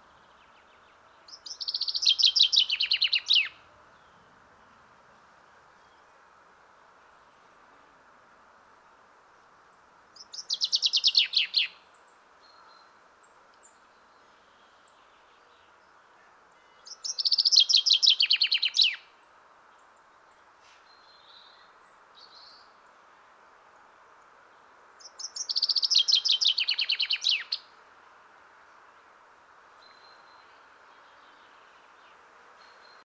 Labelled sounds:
Common Chaffinch (Fringilla coelebs)